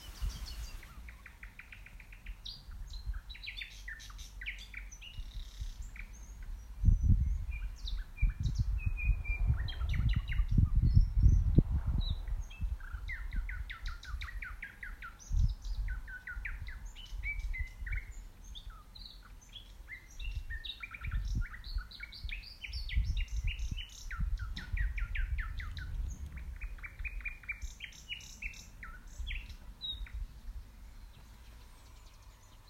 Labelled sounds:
Common Nightingale (Luscinia megarhynchos)
- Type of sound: song
- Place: Sejs, Silkeborg Municipality, Central Denmark Region, Denmark
- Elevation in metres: 30
- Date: 2019-05-19 08:30